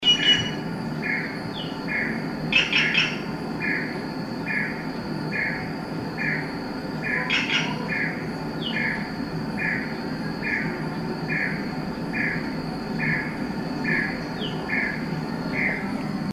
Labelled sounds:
Tawny-breasted Tinamou (Nothocercus julius)
- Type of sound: song
- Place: Municipio El Calvario (Meta), Colombia
- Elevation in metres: 2100
- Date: 2012-03-03 10:20